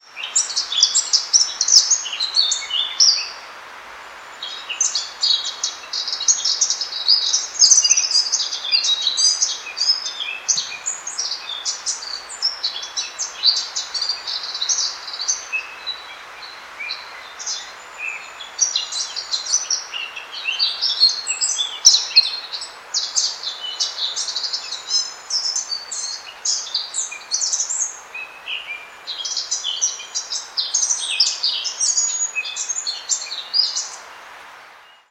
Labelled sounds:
Eurasian Blackcap (Sylvia atricapilla)
- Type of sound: song
- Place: Litoral de Moledo, Caminha, Viana do Castelo, Portugal
- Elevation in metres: 10
- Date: 2024-02-04 11:47